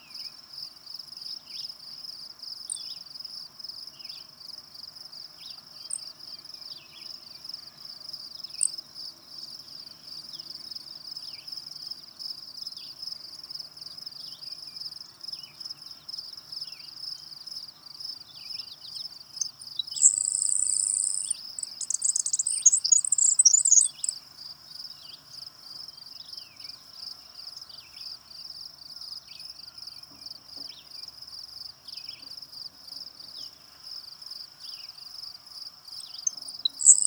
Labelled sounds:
Grasshopper Sparrow (Ammodramus savannarum)